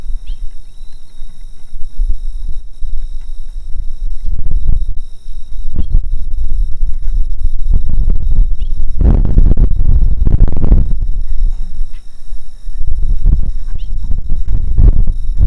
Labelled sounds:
Bobolink (Dolichonyx oryzivorus)
- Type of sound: call
- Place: 4 (near Mansfield), Red River Parish, Louisiana, United States
- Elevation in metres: 40
- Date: 2013-09-14 09:22
- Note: WIND! Same as XC216399 "chug" call at 0:11 Fall migrant, uncommon here